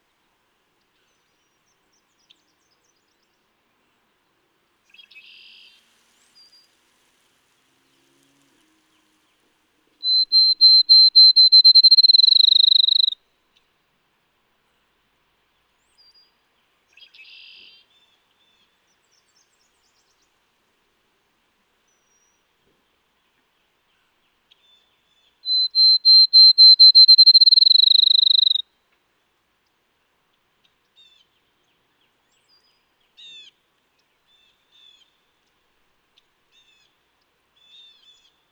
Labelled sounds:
Field Sparrow (Spizella pusilla)
- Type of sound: song